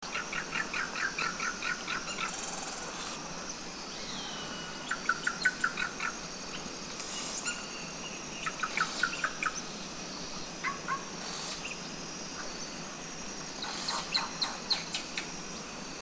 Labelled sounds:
Yellow-rumped Cacique (Cacicus cela)
- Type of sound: call
- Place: Purus River, Boca do Acre, State of Amazonas, Brazil
- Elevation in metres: 150
- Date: 2016-05-26 06:30
- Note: FCF01650 - Fonoteca Casa da Floresta